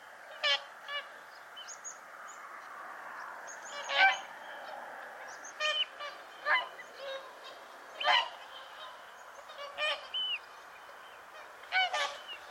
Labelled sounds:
Whooper Swan (Cygnus cygnus)
- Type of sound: call
- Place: Kobbevågen NR, Tromsø, Troms, Norway
- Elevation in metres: 0
- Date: 2014-08-30 09:30
- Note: H6 Telinga stereo in small parabola. Birds sitting on the shore line resting, 37 in total